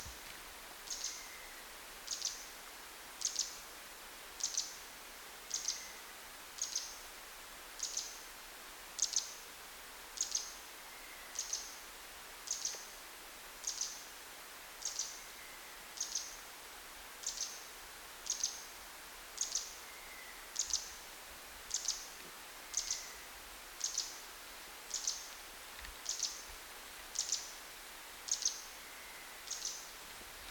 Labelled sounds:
Lesser Violetear (Colibri cyanotus)
- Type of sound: song
- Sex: male
- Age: adult
- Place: Comarapa (near Quebrada), Manuel María Caballero, Departamento de Santa Cruz, Bolivia
- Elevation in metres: 1150
- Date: 2022-08-07 17:42